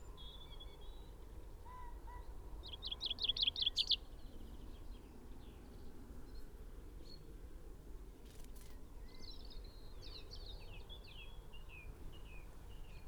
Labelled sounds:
Common Chaffinch (Fringilla coelebs)
- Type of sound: song
- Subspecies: coelebs
- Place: Ryedale District (near Helperthorpe), North Yorkshire, England, United Kingdom
- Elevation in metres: 80
- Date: 2022-03-23 06:12